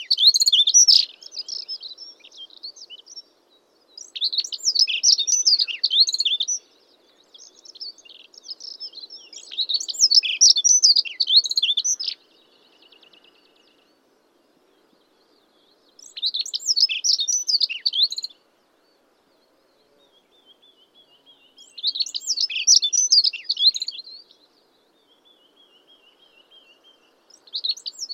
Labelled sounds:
Dunnock (Prunella modularis)
- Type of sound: song